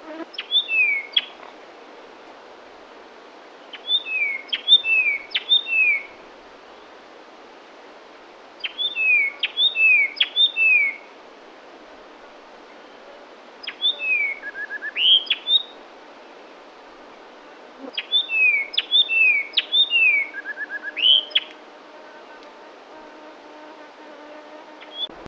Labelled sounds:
Mountain Yellow Warbler (Iduna similis)
- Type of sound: song